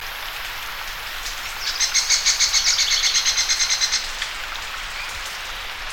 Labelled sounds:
Buff-browed Foliage-gleaner (Syndactyla rufosuperciliata)
- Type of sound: song
- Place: Samaipata, Bolivia
- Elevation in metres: 1100
- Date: 1994-12-22 13:10
- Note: ID certainty 100%. (Archiv. tape 26 side A track 11 seq. A)